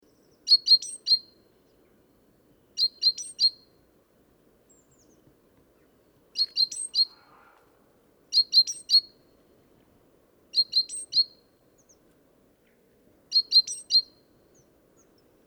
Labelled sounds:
Great Tit (Parus major)
- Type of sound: song
- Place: Helgøya, Ringsaker, Hedmark, Norway
- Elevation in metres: 280
- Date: 2022-03-18 10:15